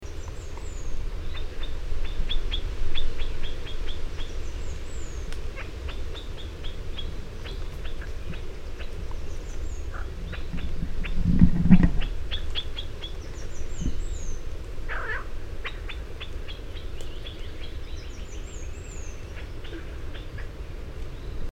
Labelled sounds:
Ruffed Grouse (Bonasa umbellus)
- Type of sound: call
- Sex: female
- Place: New York: Arnot Forest--Irish Hill, 2.6 km E Cayuta, United States
- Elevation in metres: 600
- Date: 2018-06-17 07:30